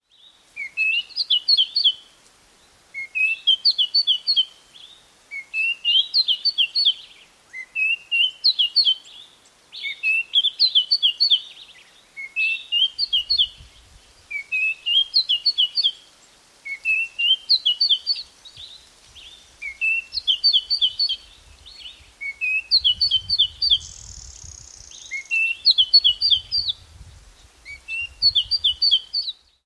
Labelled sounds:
White-browed Scrub Robin (Cercotrichas leucophrys)
- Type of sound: song
- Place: Sibuya Private Reserve, Port Alfred, Western District, Eastern Cape, South Africa
- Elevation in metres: 40
- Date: 2021-05-13 10:06
- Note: Singing from the top of a low bush in valley scrub